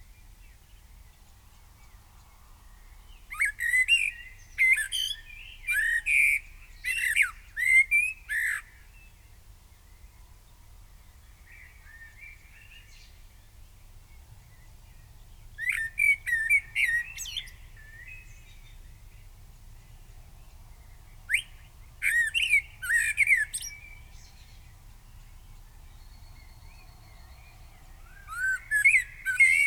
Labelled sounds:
Common Blackbird (Turdus merula)
- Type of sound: song